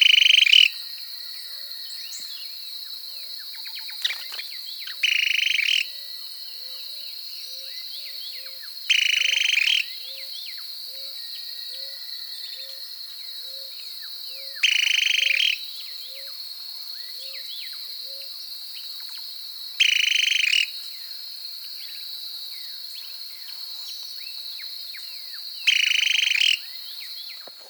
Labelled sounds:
Yellow Tyrannulet (Capsiempis flaveola)